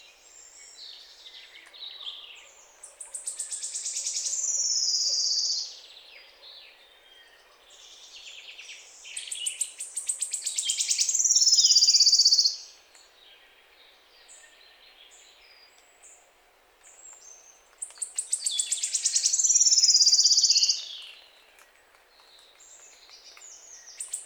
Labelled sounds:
Wood Warbler (Phylloscopus sibilatrix)
- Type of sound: song